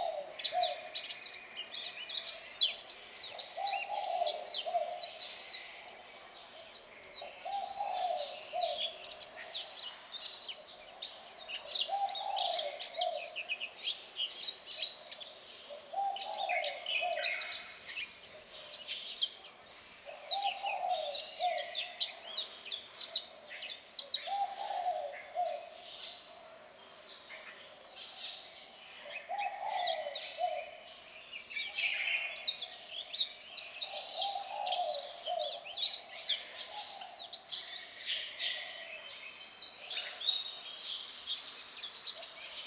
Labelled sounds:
Swinhoe's White-eye (Zosterops simplex)